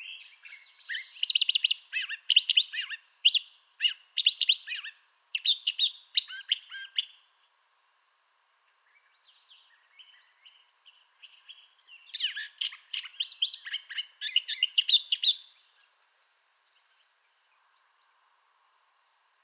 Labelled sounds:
Curve-billed Thrasher (Toxostoma curvirostre)